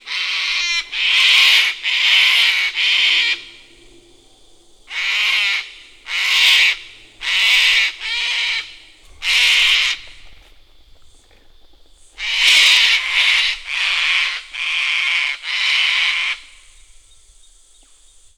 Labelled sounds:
Sulphur-crested Cockatoo (Cacatua galerita)
- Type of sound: call
- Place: Royal National Park, New South Wales, Australia
- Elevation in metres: 40
- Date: 2016-02-22 12:00
- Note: Two perched birds calling alternately